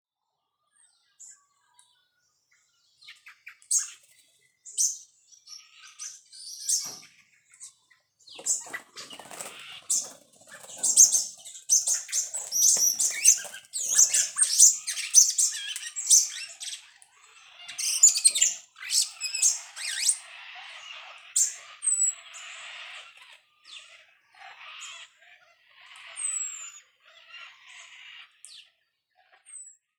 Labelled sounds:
Common Blackbird (Turdus merula)
- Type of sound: alarm call, call
- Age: adult
- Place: Littlehampton, District Council of Mount Barker, South Australia, Australia
- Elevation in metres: 360
- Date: 2021-08-08 06:44
- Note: Birds fighting in residential backyard. High Pass Filter 250Hz 12dB, Normalise -3.0dB